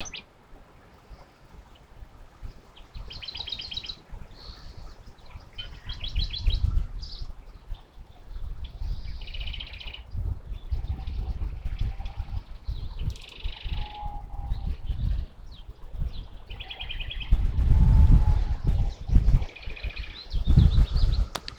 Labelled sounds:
Radde's Warbler (Phylloscopus schwarzi)
- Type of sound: song
- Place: Beijing Botanical Garden, Beijing, Beijing Shi, China
- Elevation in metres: 110
- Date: 2023-05-21 11:30